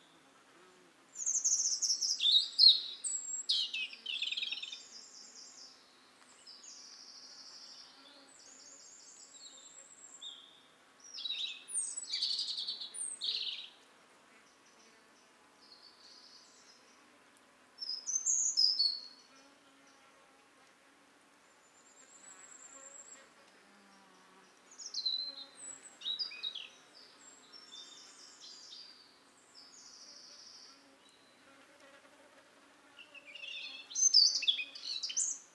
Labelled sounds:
European Robin (Erithacus rubecula)
- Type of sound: song